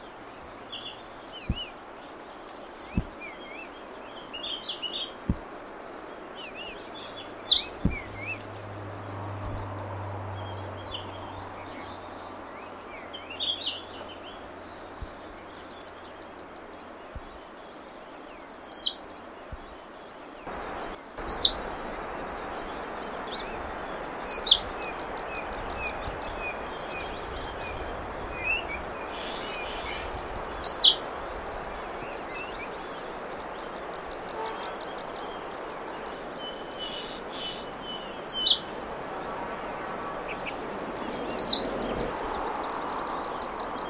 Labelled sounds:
Slaty-blue Flycatcher (Ficedula tricolor)
- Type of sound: song